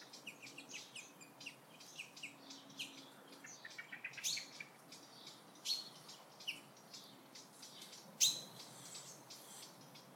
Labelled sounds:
Eurasian Blackcap (Sylvia atricapilla)
- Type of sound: call